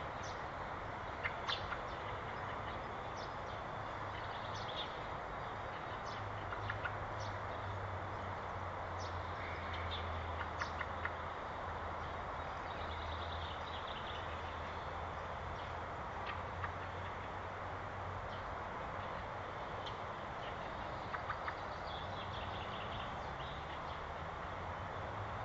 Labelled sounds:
Fieldfare (Turdus pilaris)
- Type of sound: call